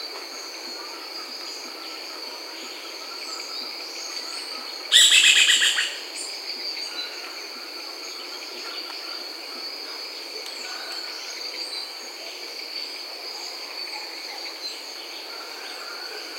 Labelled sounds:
Hispaniolan Woodpecker (Melanerpes striatus)
- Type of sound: call, song
- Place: Los Limones, Dominican Republic
- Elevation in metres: 280
- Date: 2014-09-30 07:00